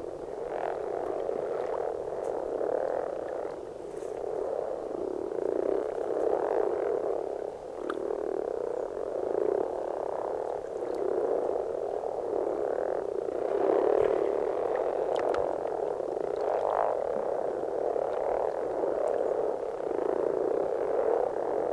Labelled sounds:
Common Frog (Rana temporaria)
- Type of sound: advertisement call